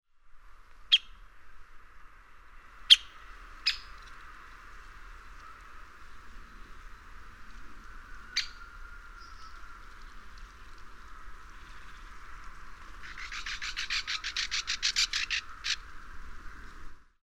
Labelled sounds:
Syrian Woodpecker (Dendrocopos syriacus)
- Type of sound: alarm call
- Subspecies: syriacus
- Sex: female
- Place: Lehnice, Dunajská Streda, Trnavský kraj, Slovakia
- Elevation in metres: 120
- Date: 2020-02-17 10:30
- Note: begging from 2 calls of female of d. syriacus and in 0:03.458 two calls of d. major female, after - conflict call